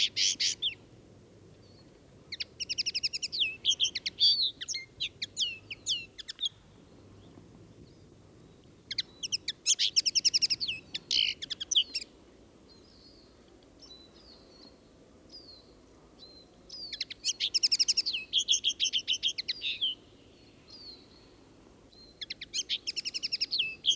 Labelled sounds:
Common Linnet (Linaria cannabina)
- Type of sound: song